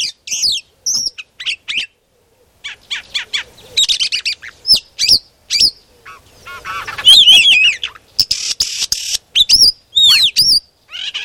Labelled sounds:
Mocking Cliff Chat (Thamnolaea cinnamomeiventris)
- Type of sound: song